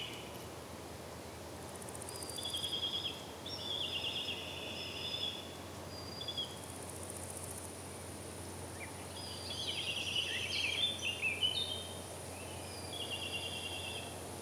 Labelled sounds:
Black Kite (Milvus migrans)
- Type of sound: call